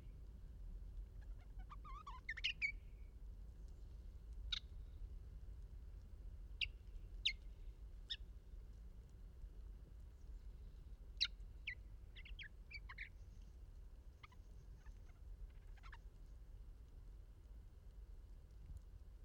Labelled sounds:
Manchurian Bush Warbler (Horornis canturians)
- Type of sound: call, subsong
- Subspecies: borealis
- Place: Gvozdevo, Khasansky District, Primorsky Krai, Russian Federation
- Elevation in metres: 30
- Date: 2021-10-14 10:04